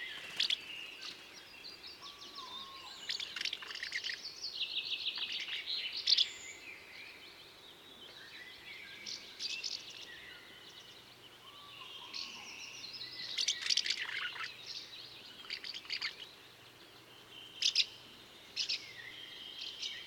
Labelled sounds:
Common House Martin (Delichon urbicum)
- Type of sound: call